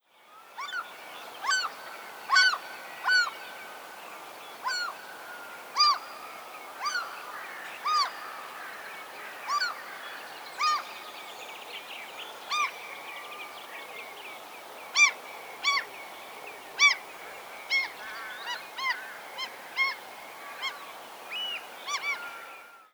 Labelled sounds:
Common Gull (Larus canus)
- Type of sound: flight call
- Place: Esiküla, Hiiu County, Estonia
- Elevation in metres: 0
- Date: 2022-05-15 09:00